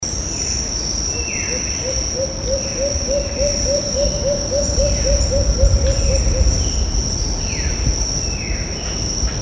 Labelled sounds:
Yellow-bibbed Fruit Dove (Ptilinopus solomonensis)
- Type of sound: song
- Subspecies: solomonensis
- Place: Tawaitara 3 km E Kirakira, Makira, Solomon Islands
- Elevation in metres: 20
- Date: 2006-11-24 05:30